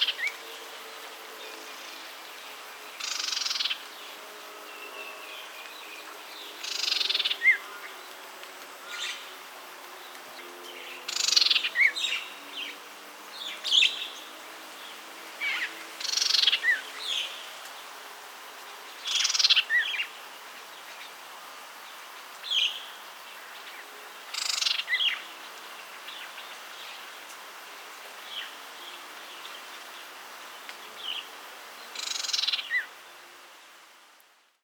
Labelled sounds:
Common Iora (Aegithina tiphia)
- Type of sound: call